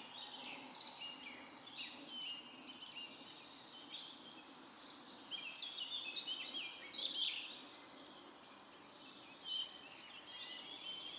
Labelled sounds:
Collared Flycatcher (Ficedula albicollis)